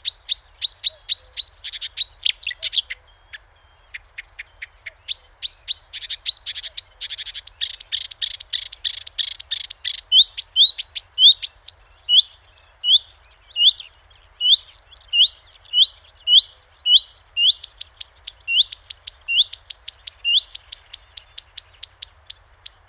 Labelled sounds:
Marsh Warbler (Acrocephalus palustris)
- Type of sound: song